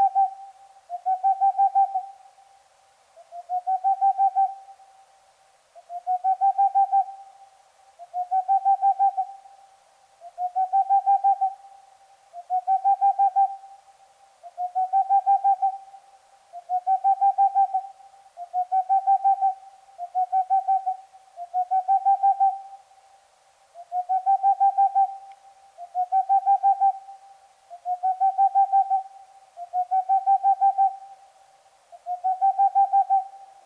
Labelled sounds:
Boreal Owl (Aegolius funereus)
- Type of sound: song